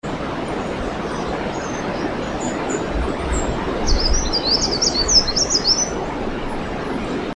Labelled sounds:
Collared Whitestart (Myioborus torquatus)
- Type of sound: song
- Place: Sevegre Lodge, San Gerardo de Dota, Costa Rica
- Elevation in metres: 2200
- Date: 2014-01-19 09:30
- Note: filtered for river noise